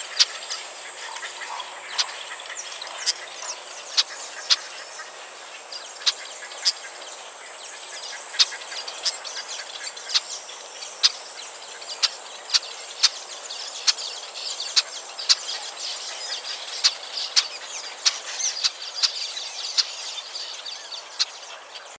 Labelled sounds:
Eastern Golden Weaver (Ploceus subaureus)
- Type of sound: call